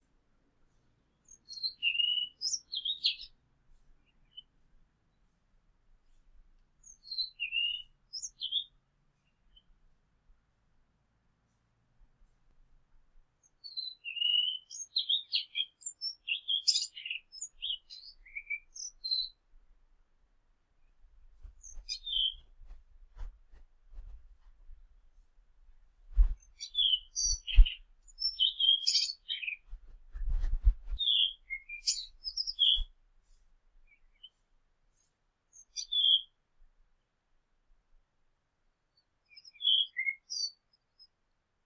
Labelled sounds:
Blue Rock Thrush (Monticola solitarius)
- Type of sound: song
- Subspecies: pandoo
- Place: Kaeng Krachan National Park, Km 30-32 past Panoenthung Campsite, Phetchaburi, Thailand
- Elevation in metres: 900
- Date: 2013-11-17 08:00